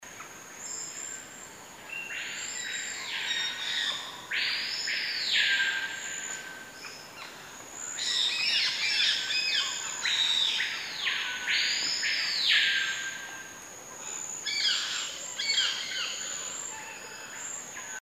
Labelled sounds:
Black-headed Parrot (Pionites melanocephalus)
- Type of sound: call, flight call, song
- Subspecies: melanocephalus
- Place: Brazil Almeirim/Pará, Brazil
- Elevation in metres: 80
- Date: 2011-07-26 08:00